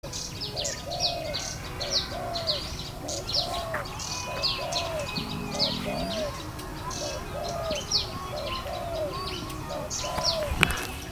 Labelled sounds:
Spotted Dove (Spilopelia chinensis)
- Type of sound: call
- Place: Tatkon, Yamethin, Naypyidaw Union Territory, Myanmar
- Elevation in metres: 440
- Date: 2015-10-29 09:00